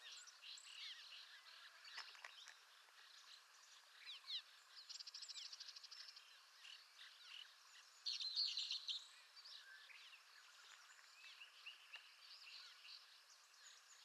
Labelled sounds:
American Cliff Swallow (Petrochelidon pyrrhonota)
- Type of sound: call